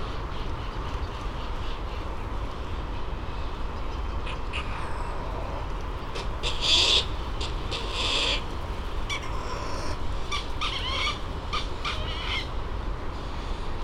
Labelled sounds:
Bonin Petrel (Pterodroma hypoleuca)